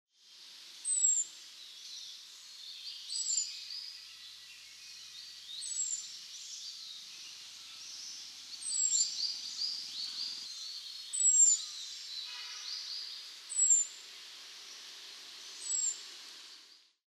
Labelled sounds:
Asian Brown Flycatcher (Muscicapa dauurica)
- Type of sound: call
- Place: Mohan area, Corbett NP buffer zone, Uttarakhand, India
- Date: 2019-04-09 09:30